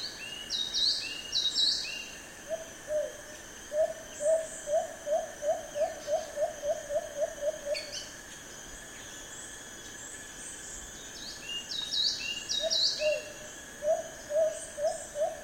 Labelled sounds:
White-eared Brown Dove (Phapitreron leucotis)
- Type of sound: song